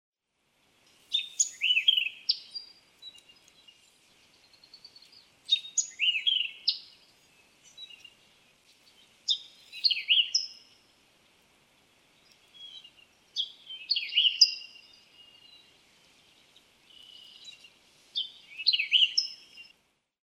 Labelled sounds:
White-eyed Vireo (Vireo griseus)
- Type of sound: song
- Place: Point Pelee, ON, Canada
- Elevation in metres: 50
- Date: 2008-05-19